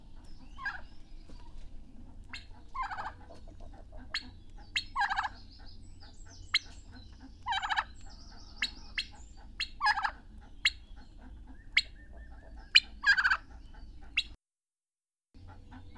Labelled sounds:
Wild Turkey (Meleagris gallopavo)
- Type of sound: call, song
- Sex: female, male
- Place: Mauges-sur-Loire, Maine-et-Loire, Pays de la Loire, France
- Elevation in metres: 70
- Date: 2019-02-19 08:32
- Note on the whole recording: Tascam DR05 - Wildtronics parabole. Female calls and male songs